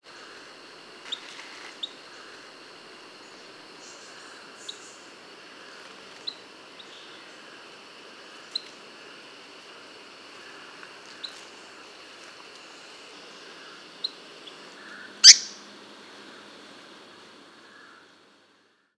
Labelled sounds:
White-throated Fantail (Rhipidura albicollis)
- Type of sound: call
- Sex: male
- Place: Mount Kinabalu, Sabah, Borneo, Malaysia
- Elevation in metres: 3600
- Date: 2014-01-04 10:48